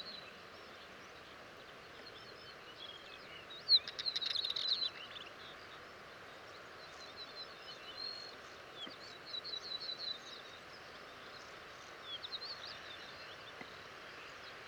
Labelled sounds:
Northern Wheatear (Oenanthe oenanthe)